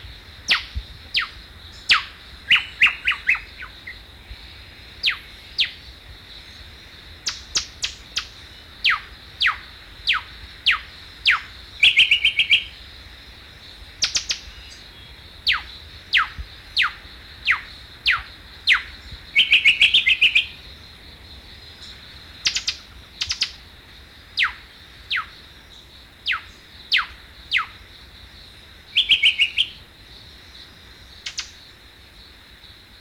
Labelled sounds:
Oriole Whistler (Pachycephala orioloides)
- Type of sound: song